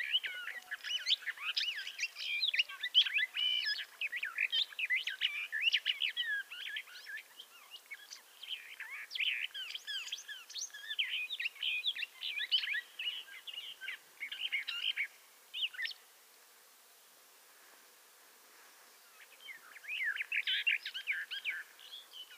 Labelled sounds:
Grey Thrasher (Toxostoma cinereum)
- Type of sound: song